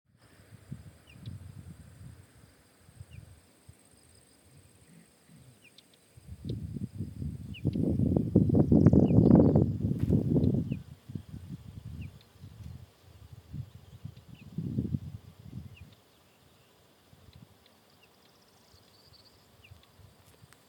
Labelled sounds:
Whinchat (Saxicola rubetra)
- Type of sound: call
- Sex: male
- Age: adult
- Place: ZPS Sila grande, Italy
- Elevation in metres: 1600
- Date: 2023-07-05 17:10
- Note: cas-